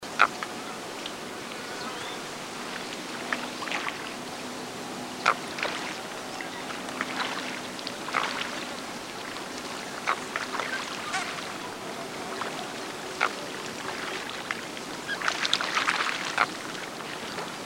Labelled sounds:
Andean Coot (Fulica ardesiaca)
- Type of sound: call
- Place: Imbabura: Lago San Pablo, Ecuador
- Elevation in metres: 2687
- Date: 2015-10-11 10:50